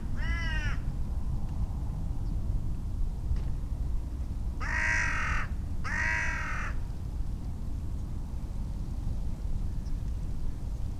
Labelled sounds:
Carrion Crow (Corvus corone)